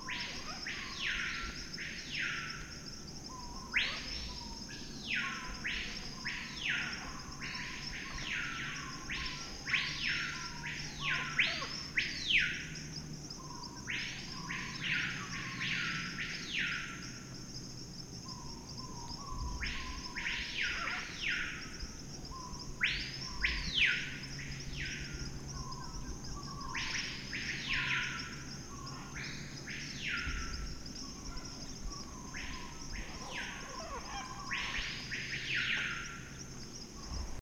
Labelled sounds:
Screaming Piha (Lipaugus vociferans)
- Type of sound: song